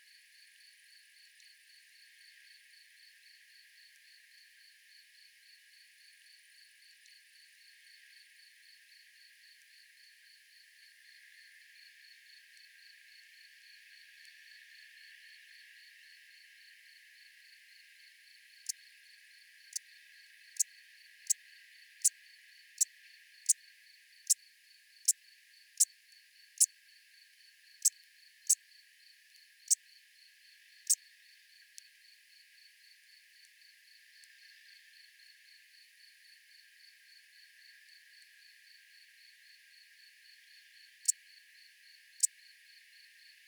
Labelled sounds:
Schmidt's Marbled Bush-cricket (Eupholidoptera schmidti)
- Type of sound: calling song